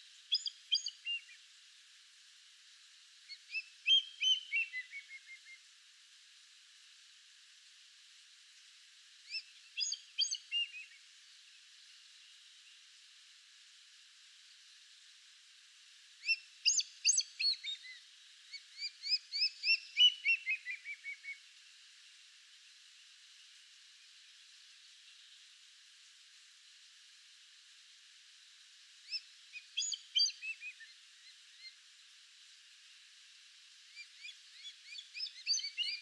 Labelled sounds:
Common Black Hawk (Buteogallus anthracinus)
- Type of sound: call